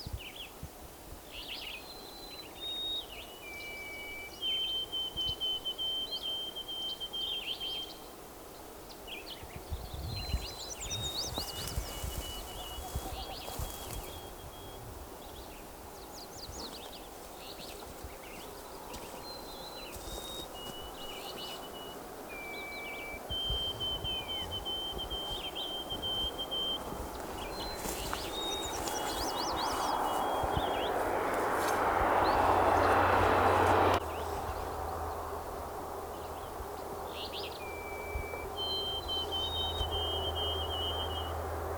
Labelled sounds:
White-throated Sparrow (Zonotrichia albicollis)
- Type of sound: song